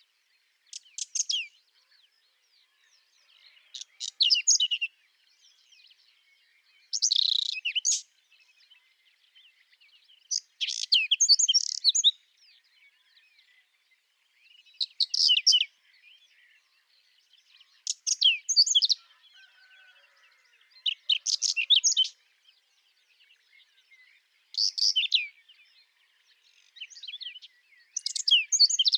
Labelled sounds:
Whinchat (Saxicola rubetra)
- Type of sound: song